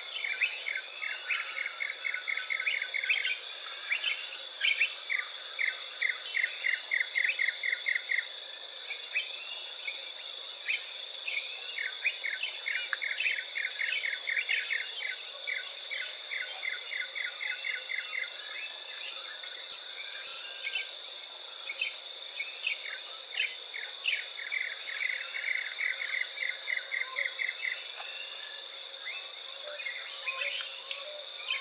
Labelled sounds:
White-winged Swamp Warbler (Bradypterus carpalis)
- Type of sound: song